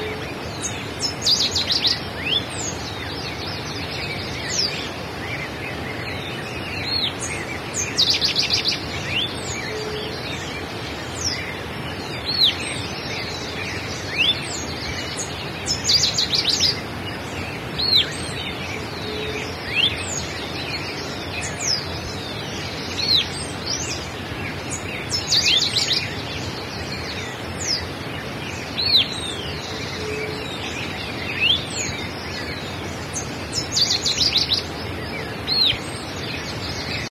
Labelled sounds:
Pale-headed Brushfinch (Atlapetes pallidiceps)
- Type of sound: song